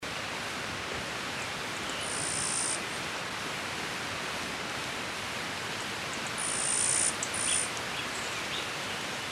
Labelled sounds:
Yellow-browed Sparrow (Ammodramus aurifrons)
- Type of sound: song
- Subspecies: aurifrons
- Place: Zamora-Chinchipe: Bellavista, Palanda-Zumba road, Ecuador
- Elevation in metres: 1350
- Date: 2001-02-14 16:00